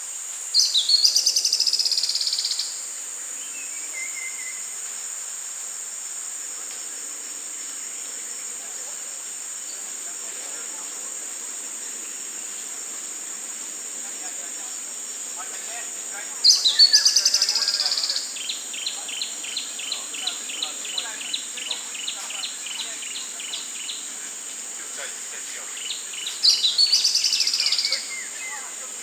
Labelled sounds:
Violet Cuckoo (Chrysococcyx xanthorhynchus)
- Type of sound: call
- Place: Dairy Farm Nature Park, Singapore
- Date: 2022-05-20 09:14
- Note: High pass filter 2khz, low pass filter 7khz. Two males were present, of which one was immature, and my recordings from 0914 to 1031 feature these two birds. Both males were attracted to playbacks of both the two-note call type and "whistle pitch" call by local community members for at least 2-hours, and were also fighting each other. In this recording, only one of the males is calling, likely the immature